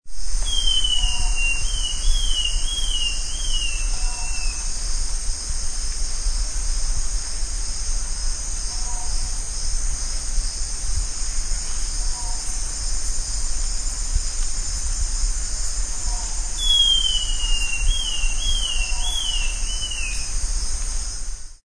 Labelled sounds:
Cinereous Mourner (Laniocera hypopyrra)
- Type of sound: call?
- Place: Manu Wildlife Centre, Madre de Dios, Peru
- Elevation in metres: 260
- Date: 2010-08-19 16:20